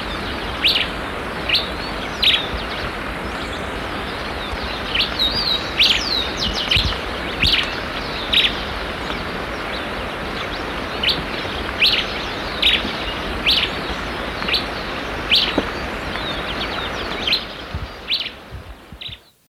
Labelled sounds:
Grey-crested Finch (Lophospingus griseocristatus)
- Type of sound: song